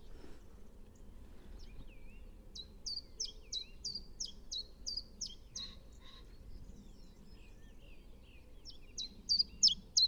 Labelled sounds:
Common Chiffchaff (Phylloscopus collybita)
- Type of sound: song
- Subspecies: collybita
- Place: Ryedale District (near Helperthorpe), North Yorkshire, England, United Kingdom
- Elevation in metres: 80
- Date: 2023-04-05 08:04